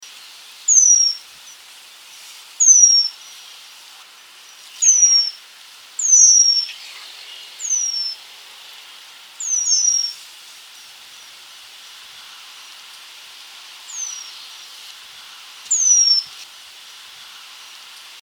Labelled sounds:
Eurasian Penduline Tit (Remiz pendulinus)
- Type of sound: call
- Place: Lange Velden, Wondelgem, Oost-Vlaanderen, Belgium
- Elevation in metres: 10
- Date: 2015-01-22